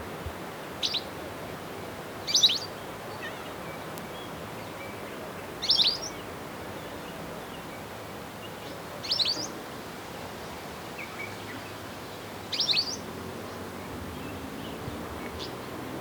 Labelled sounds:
Streaky-headed Seedeater (Crithagra gularis)
- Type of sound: call
- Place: Clarens, Free State, South Africa
- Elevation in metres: 1800
- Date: 2018-12-20 15:00
- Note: Typical call from this species, from a bird in a garden (featuring a soft meow from a cat)